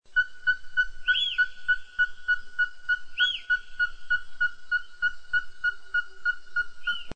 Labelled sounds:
Austral Pygmy Owl (Glaucidium nana)
- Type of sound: song
- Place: Reserva Nacional Altos de Lircay, VII Region., Chile
- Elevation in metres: 1200
- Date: 2003-01-07 00:02